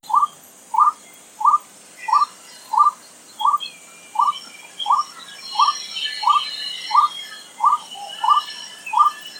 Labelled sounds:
White-breasted Waterhen (Amaurornis phoenicurus)
- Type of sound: call
- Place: Dankuni, Hooghly, West Bengal, India
- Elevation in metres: 10
- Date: 2020-02-26 08:00